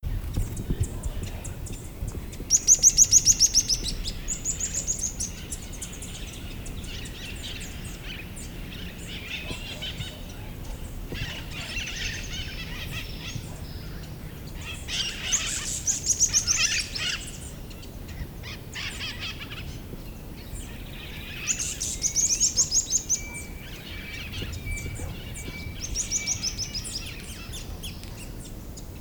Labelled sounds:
Streaked Xenops (Xenops rutilans)
- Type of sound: song
- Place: Botanical Garden UFJF (near Juiz de Fora), Juiz de Fora, Minas Gerais, Brazil
- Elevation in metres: 700
- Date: 2021-08-07 07:25